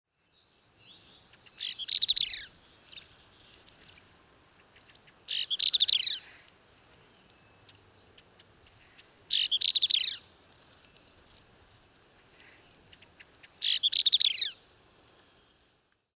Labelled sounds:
Streaked Laughingthrush (Trochalopteron lineatum)
- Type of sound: song
- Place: George Everest, Uttarakhand, India
- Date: 2019-04-17 10:23